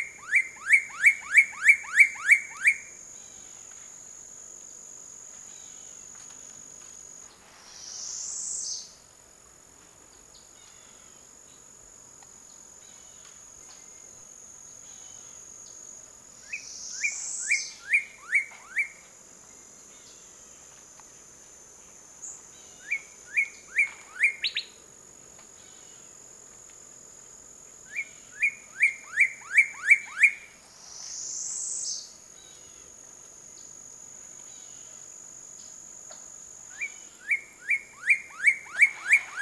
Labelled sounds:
Northern Cardinal (Cardinalis cardinalis)
- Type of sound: song